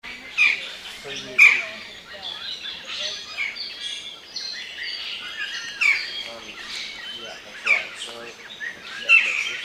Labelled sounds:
Greater Yellownape (Chrysophlegma flavinucha)
- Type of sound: call
- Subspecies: flavinucha
- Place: Panbari Forest, Golaghat, Assam, India
- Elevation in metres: 100
- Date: 2012-11-25 11:00
- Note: At least three birds seen moving through primary forest at the edge of a tea plantation with a large mixed flock